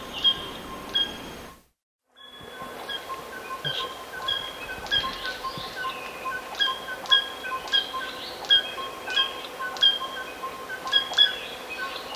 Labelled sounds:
Chestnut Wattle-eye (Platysteira castanea)